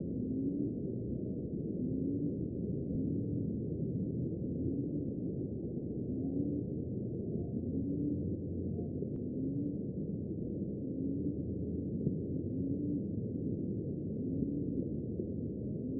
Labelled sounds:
Lemon Dove (Columba larvata)
- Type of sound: call
- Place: Amahlathi Local Municipality, Amatole, Eastern Cape, South Africa
- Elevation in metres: 1200
- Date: 2019-05-04 18:00
- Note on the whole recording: Soft very deep call of the Lemon Dove recorded from deep in the forest north of Stutterheim in the late evening during the dusk chorus in autumn